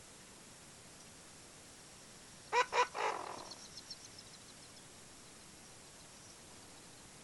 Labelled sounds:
Eurasian Wigeon (Mareca penelope)
- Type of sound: call
- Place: Ballycotton, County Cork, Ireland
- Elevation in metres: 0
- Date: 2022-09-01 02:00